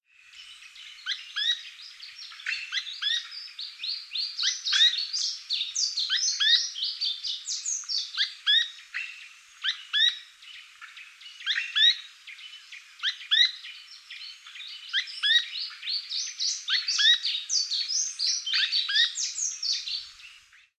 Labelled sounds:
Azara's Spinetail (Synallaxis azarae)
- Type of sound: song
- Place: Villa Rica-Oxapampa road, Pasco, Peru
- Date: 2008-08-03 06:00
- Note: ID certainty 95%. (Archiv. tape 536 side A track 67 seq. A)